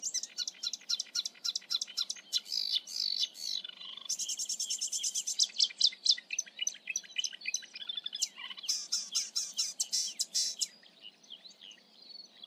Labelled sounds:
Marsh Warbler (Acrocephalus palustris)
- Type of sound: song
- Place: Dahme-Spreewald (near Heidesee), Brandenburg, Germany
- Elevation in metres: 30
- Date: 2020-05-29 05:01